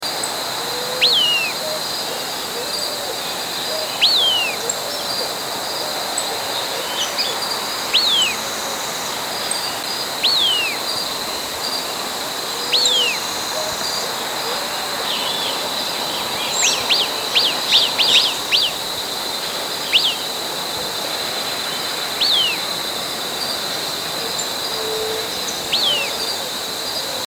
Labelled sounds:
Long-tailed Tyrant (Colonia colonus)
- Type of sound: call
- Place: Campo Mourao, Paraná, Brazil
- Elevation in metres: 600
- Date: 2013-07-16 17:30
- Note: Couple